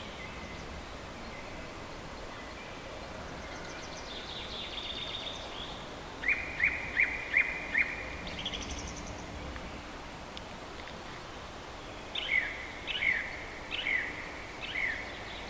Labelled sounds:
Song Thrush (Turdus philomelos)
- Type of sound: song